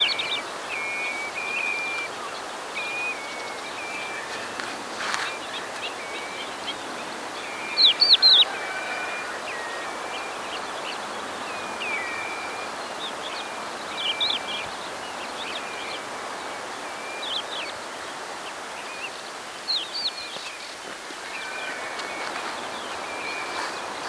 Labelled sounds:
Common Redshank (Tringa totanus)
- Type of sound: song
- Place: Santa Maria (near Tavira), Tavira, Faro, Portugal
- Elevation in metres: 0
- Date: 2019-03-23 18:33